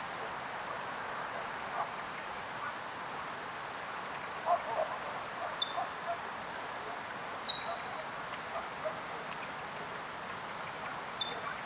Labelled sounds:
Little Grebe (Tachybaptus ruficollis)
- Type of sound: call